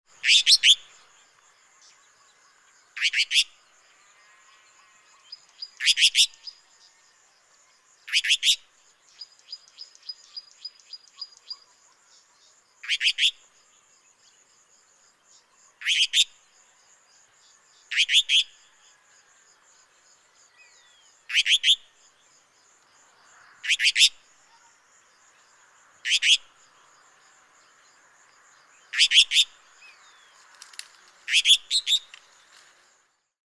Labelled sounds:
Yellow-billed Shrike (Corvinella corvina)
- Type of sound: call
- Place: Kombo East, West Coast Region, Gambia
- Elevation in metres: 20
- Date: 2018-06-26 08:30